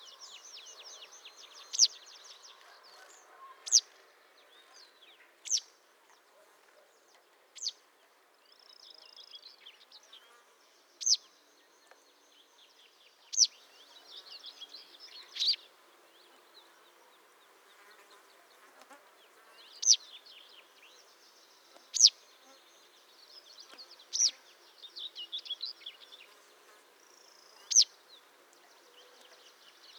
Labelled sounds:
Citrine Wagtail (Motacilla citreola)
- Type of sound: call
- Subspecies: citreola
- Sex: male
- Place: River Inya, nr Koltsova, Novosibirsk, Russian Federation
- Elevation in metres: 100
- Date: 2008-06-27 20:30
- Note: Normalised, 12dB HP filter at 1kHz